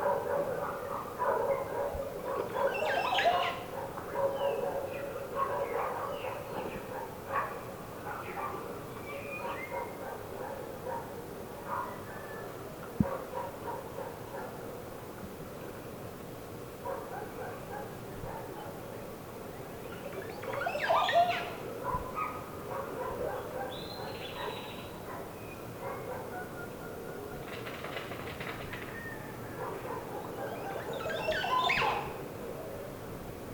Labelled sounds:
Montezuma Oropendola (Psarocolius montezuma)
- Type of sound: song